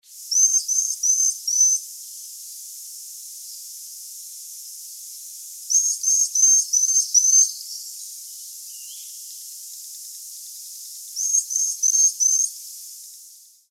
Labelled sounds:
Buff-banded Tyrannulet (Mecocerculus hellmayri)
- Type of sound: song
- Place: PN Calilegua, Jujuy, Argentina
- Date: 2002-10-30